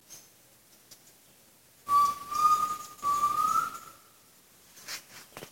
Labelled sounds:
Undulated Tinamou (Crypturellus undulatus)
- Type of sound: call
- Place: Setor Samambaia, mata seca, perto da UFG-Agronomia, Goiânia-Goiás, Brazil
- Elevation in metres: 750
- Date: 2016-01-05 08:30
- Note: Ave observada entre cipoais densos da reserva para estudos acadêmicos - Avenida Samambaia - Alta Floresta Eventos